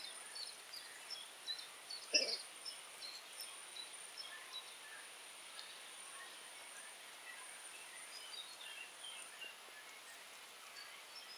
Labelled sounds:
Water Rail (Rallus aquaticus)
- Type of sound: call